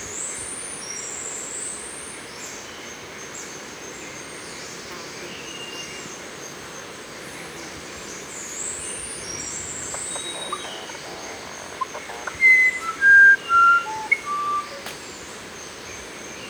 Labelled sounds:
Musician Wren (Cyphorhinus arada)
- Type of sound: song